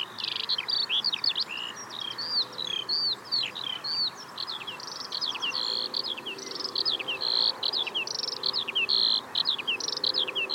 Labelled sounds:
Eurasian Skylark (Alauda arvensis)
- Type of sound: song